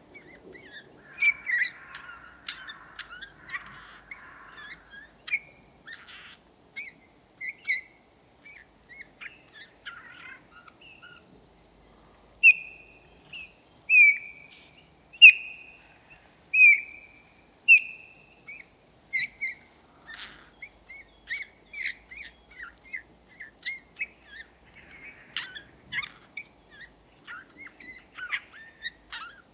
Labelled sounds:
Eurasian Bullfinch (Pyrrhula pyrrhula)